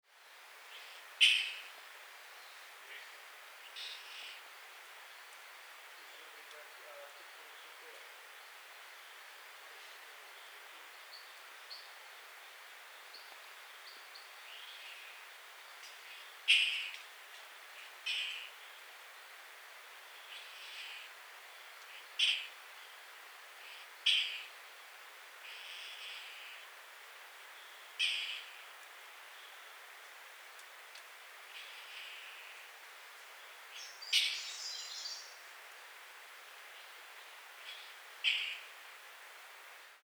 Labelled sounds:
Scaly Ground Roller (Geobiastes squamiger)
- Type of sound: alarm call
- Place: Mantadia National Park, Moramanga, Toamasina, Madagascar
- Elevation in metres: 950
- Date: 2019-08-24
- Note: presumed alarm call